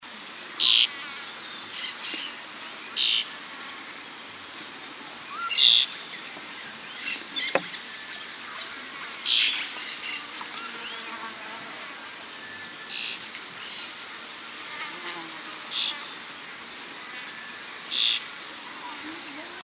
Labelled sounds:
Brown-chested Martin (Progne tapera)
- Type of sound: flight call
- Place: Reserva Extrativista Alto Juruá. Lago Ceará, Brazil
- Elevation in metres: 220
- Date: 1999-09-22 15:50
- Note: Open area beside river - birds flying above river